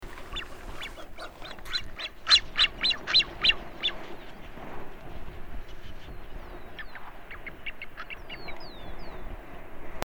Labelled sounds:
Ruddy-headed Goose (Chloephaga rubidiceps)
- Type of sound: call
- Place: Cerro Negro, Tierra del Fuego, XII Region, Chile
- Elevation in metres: 40
- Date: 2011-10-26 13:00